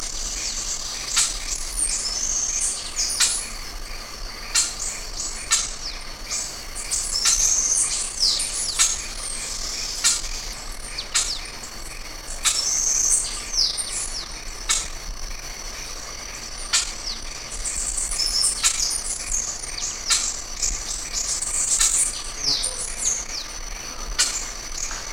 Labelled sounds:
Tepui Foliage-gleaner (Syndactyla roraimae)
- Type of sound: call
- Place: Upper escalera, Bolivar, Venezuela
- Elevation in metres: 1000
- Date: 1994-10-22 06:15
- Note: ID certainty 100%. (Archiv. tape 13 side B track 30 seq. D)